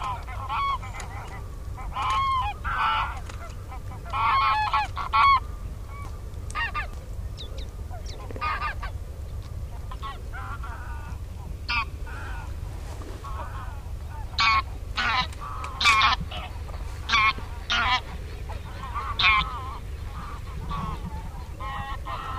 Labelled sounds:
Greylag Goose (Anser anser)
- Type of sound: flight call